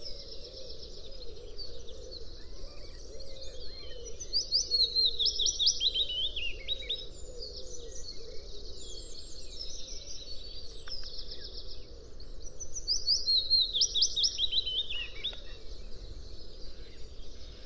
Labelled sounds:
Willow Warbler (Phylloscopus trochilus)
- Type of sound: song